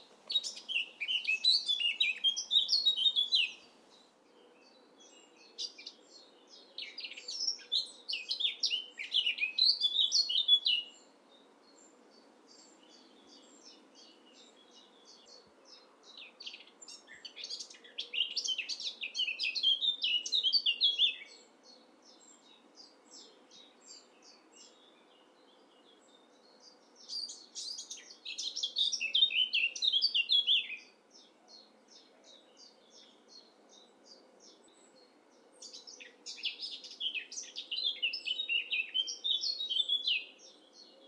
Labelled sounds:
Eurasian Blackcap (Sylvia atricapilla)
- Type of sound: song